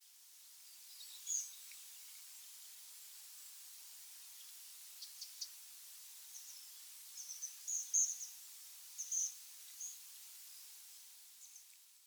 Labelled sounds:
Tree Pipit (Anthus trivialis)
- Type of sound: call
- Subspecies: trivialis
- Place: Marais de la Versoix, Chavannes-de-Bogis, Vaud, Switzerland
- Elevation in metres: 460
- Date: 2014-09-05 10:30
- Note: A few flight calls by a migrant